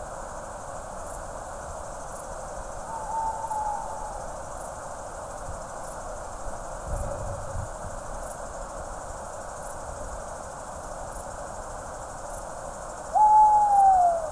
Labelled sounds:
Tawny Owl (Strix aluco)
- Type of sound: song